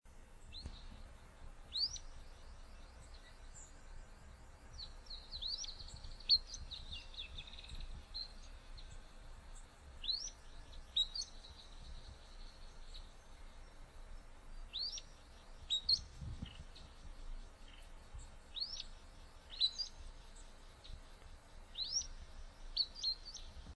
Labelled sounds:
Grey-bellied Spinetail (Synallaxis cinerascens)
- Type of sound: call, song
- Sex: female, male
- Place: Reserva Yaguarundí, Guaraní, Misiónes, Argentina
- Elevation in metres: 480
- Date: 2004-05-15 09:00
- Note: Songs and calls of a pair in mature forest, apparently following a mixed flock